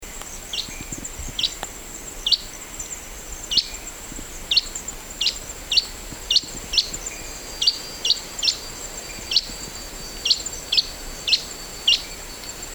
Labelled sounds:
Sooty-fronted Spinetail (Synallaxis frontalis)
- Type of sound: call
- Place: Cordillera, Departamento de Santa Cruz, Bolivia
- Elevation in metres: 320
- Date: 2019-05-08 16:00
- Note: in dense chaco like scrub